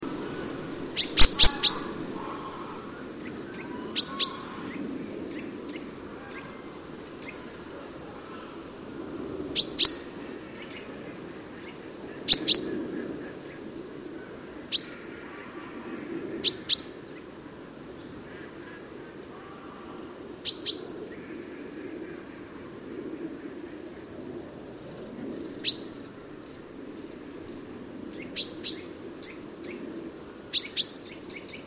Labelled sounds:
Common Chaffinch (Fringilla coelebs)
- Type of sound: call
- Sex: male
- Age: adult
- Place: Birieux, Ain, Auvergne-Rhône-Alpes, France
- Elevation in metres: 280
- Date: 2019-10-20 08:00